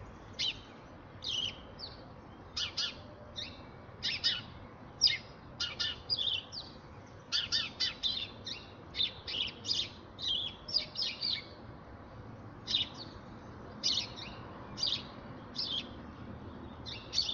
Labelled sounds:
Italian Sparrow (Passer italiae)